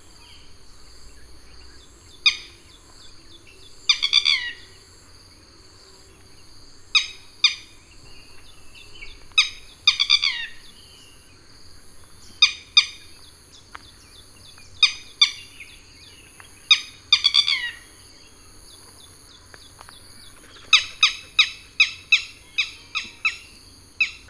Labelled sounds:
Red-wattled Lapwing (Vanellus indicus)
- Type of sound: alarm call